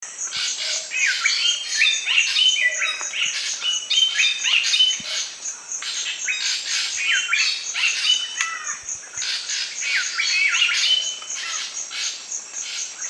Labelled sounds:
Fanti Drongo (Dicrurus atactus)
- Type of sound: song
- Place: Ankasa NR, Ghana
- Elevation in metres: 100
- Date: 2016-04-09